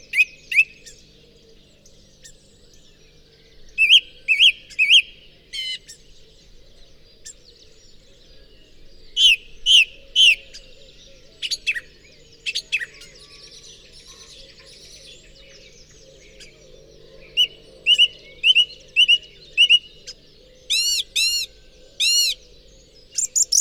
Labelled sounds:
Song Thrush (Turdus philomelos)
- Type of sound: song